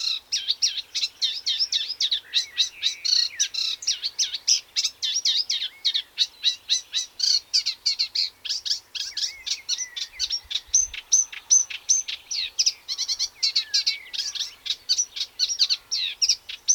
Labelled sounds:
Eurasian Reed Warbler (Acrocephalus scirpaceus)
- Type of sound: song